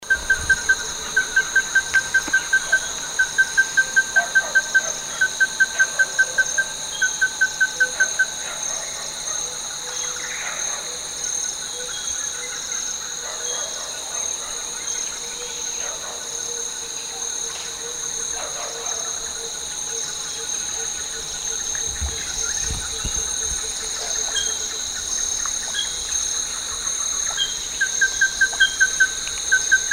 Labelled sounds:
Yellow-throated Tinkerbird (Pogoniulus subsulphureus)
- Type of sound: song
- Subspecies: flavimentum
- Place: Campo Ma'an Reserve, Cameroon
- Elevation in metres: 50
- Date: 2012-03-26
- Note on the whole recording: singing from the top of a dead tree, weaver in the back ground would come and go from the tree and root around like a Maxwell's but we weren't concentrating on it too well to not say it wasn't Vieillot's Black Weaver or Yellow-naped which we did see, also near the village so some barking too